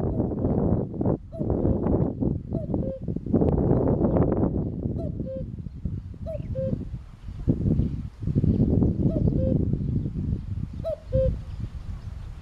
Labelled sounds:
Common Cuckoo (Cuculus canorus)
- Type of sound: song